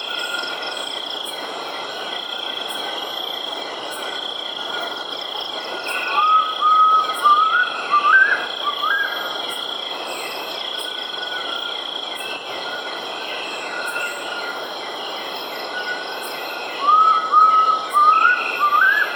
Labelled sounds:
Oriental Bay Owl (Phodilus badius)
- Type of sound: song